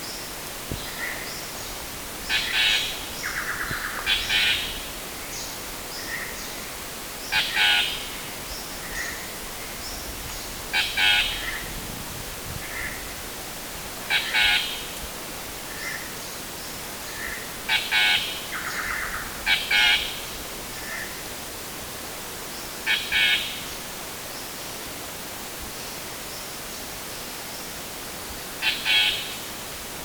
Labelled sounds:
Black-fronted Bushshrike (Chlorophoneus nigrifrons)
- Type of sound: call